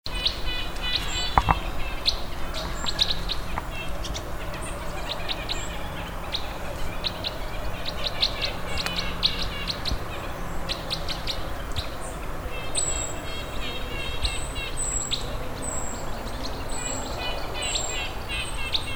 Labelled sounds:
Red-breasted Nuthatch (Sitta canadensis)
- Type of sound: RBNU scraping calls included. Recorded on a Marantz PMD661 recorder using a Sennheiser ME66 microphone. playback-used:no